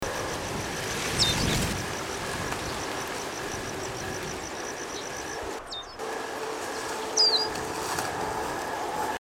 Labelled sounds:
Chestnut Seedeater (Sporophila cinnamomea)
- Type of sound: call
- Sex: male
- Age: juvenile
- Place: Bagé, State of Rio Grande do Sul, Brazil
- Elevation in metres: 240
- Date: 2019-11-23 17:00